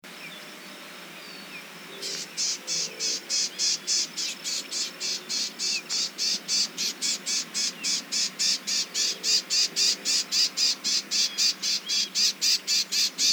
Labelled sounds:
Bell's Vireo (Vireo bellii)
- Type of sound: call
- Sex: male
- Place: Campton Forest Preserve, Kane County, Illinois, United States
- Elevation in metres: 260
- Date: 2017-06-13 07:59
- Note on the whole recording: Same individual as XC375334